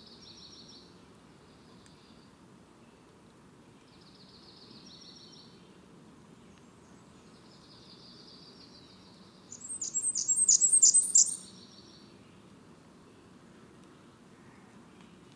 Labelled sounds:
Blackburnian Warbler (Setophaga fusca)
- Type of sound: song